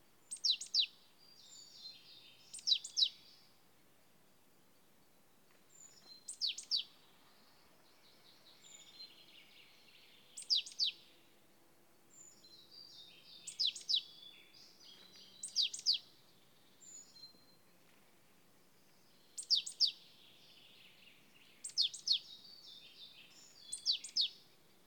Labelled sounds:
Great Tit (Parus major)
- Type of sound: call
- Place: Frösåker, Västerås, Sweden
- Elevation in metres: 30
- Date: 2016-06-06 06:17
- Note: Calls from a bird moving in the trees along the shore